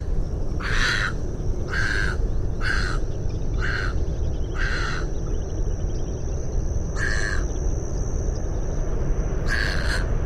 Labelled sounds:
Little Blue Heron (Egretta caerulea)
- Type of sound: flight call
- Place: Minatitlan, refineria de SAnta Alejandrina, Veracruz, Mexico
- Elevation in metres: 40
- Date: 2015-12-07 09:30
- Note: Wildtronics, adult bird